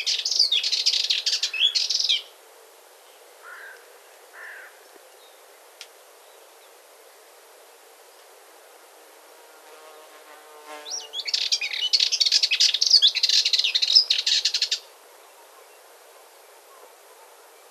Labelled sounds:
Sardinian Warbler (Curruca melanocephala)
- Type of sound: song